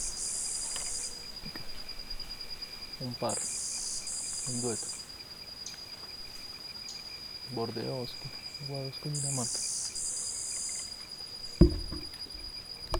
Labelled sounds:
Orange-billed Sparrow (Arremon aurantiirostris)
- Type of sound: alarm call
- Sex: male
- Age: adult
- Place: Guaduas, Cundinamarca, Colombia
- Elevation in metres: 1400
- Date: 2017-02-13 08:30
- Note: Male heard on forest edge of premontane forest near the trail from understory. This vocalization looks as an alarm call. We capture in mist net one male, not sure whether it was this one, maybe